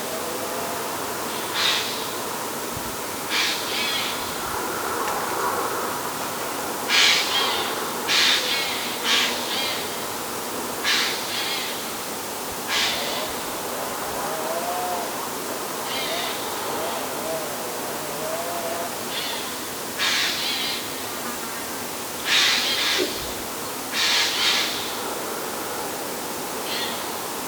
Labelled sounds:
Eurasian Jay (Garrulus glandarius)
- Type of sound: call